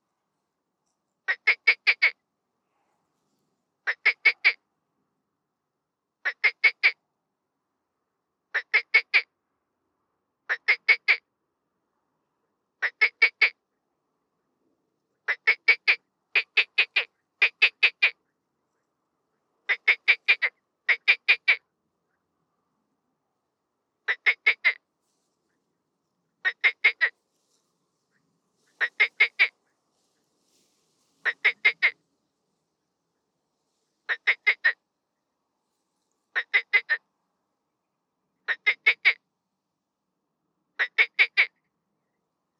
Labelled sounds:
Balkan frog (Pelophylax kurtmuelleri)
- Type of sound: advertisement call